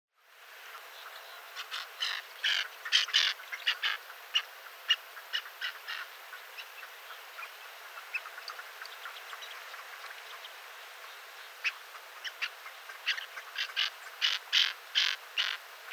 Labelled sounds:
Common Tern (Sterna hirundo)
- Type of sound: flight call
- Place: Viera Wetlands, Florida, United States
- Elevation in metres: 10
- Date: 2013-11-30 10:46